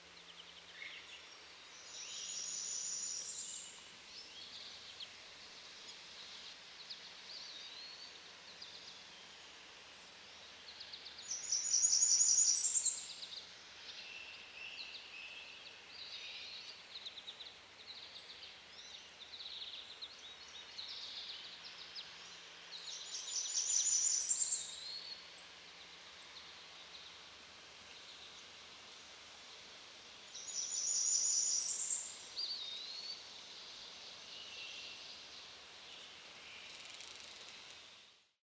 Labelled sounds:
Blackburnian Warbler (Setophaga fusca)
- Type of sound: song